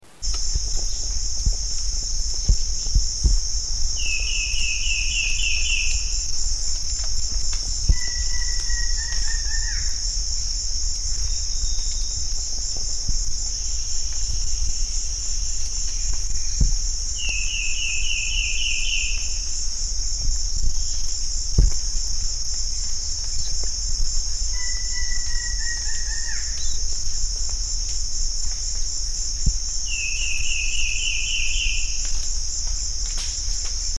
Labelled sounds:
Sooty Antbird (Percnostola fortis)
- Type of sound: song
- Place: Tahuayo Lodge, Loreto, Peru
- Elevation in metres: 200
- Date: 2005-07-17 7:45
- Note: Came in to playback